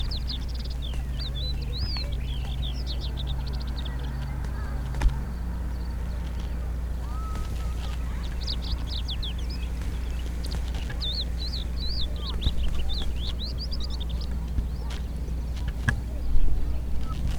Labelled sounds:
Thekla's Lark (Galerida theklae)
- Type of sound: song
- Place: Iguerferouane, Al Haouz, Marrakech-Safi, Morocco
- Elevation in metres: 650
- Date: 2014-03-21 17:56